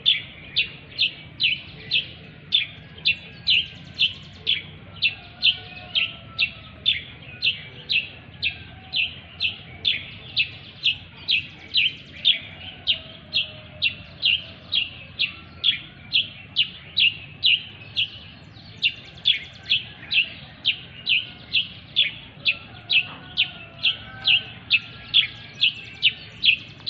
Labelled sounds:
Northern Grey-headed Sparrow (Passer griseus)
- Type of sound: song